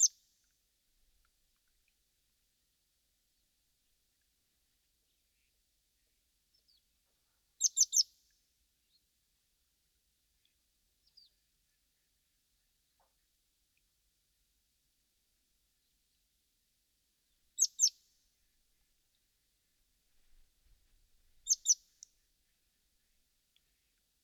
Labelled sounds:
Buff-bellied Pipit (Anthus rubescens)
- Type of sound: call